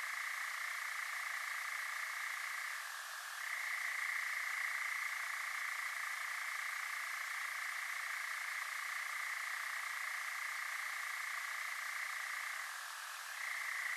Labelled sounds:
European Nightjar (Caprimulgus europaeus)
- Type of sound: song